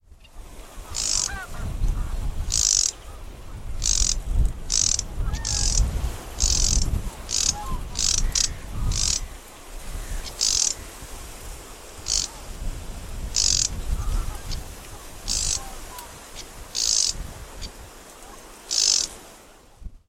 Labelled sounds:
Sedge Warbler (Acrocephalus schoenobaenus)
- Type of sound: call
- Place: Den Hoorn Texel, Texel, Noord-Holland, Netherlands
- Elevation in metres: 0
- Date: 2016-06-26 12:00